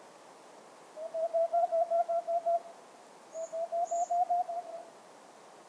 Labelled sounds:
Boreal Owl (Aegolius funereus)
- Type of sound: call
- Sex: female, male
- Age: adult
- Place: Stolowe Mts. NP, Kudowa-Zdrój, kłodzki, Województwo dolnośląskie, Poland
- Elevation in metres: 750
- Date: 2019-05-14 22:05
- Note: food transferring? high female's screech, spruce forest near the stream